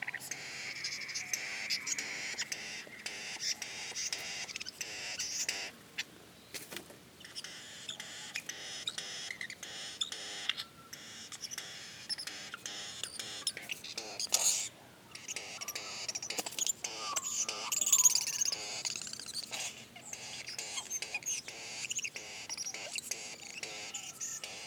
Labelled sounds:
Regent Bowerbird (Sericulus chrysocephalus)